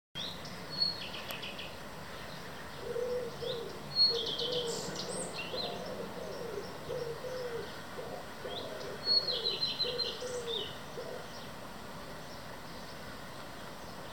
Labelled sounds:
Common Redstart (Phoenicurus phoenicurus)
- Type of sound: song
- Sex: male
- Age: adult
- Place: Chalon-sur-Saône, Saône-et-Loire, Bourgogne-Franche-Comté, France
- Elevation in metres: 180
- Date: 2020-04-15 10:30